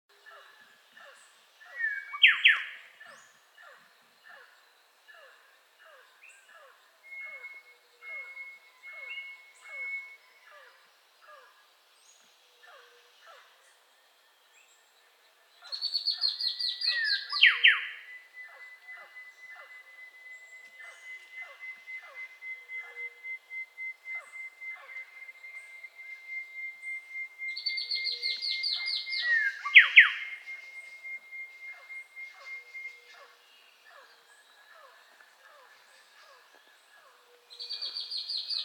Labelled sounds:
Moustached Wren (Pheugopedius genibarbis)
- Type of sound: song
- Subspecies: juruanus
- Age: adult
- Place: below Sadiri Lodge, Bolivia
- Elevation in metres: 500
- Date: 2023-11-05 07:30
- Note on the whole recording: not seen; short song; interval shortened at 0:54, 1:08, with one long song